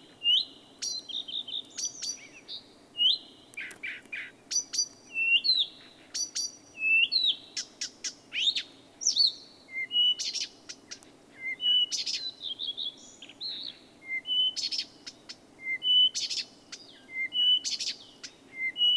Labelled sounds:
Blyth's Reed Warbler (Acrocephalus dumetorum)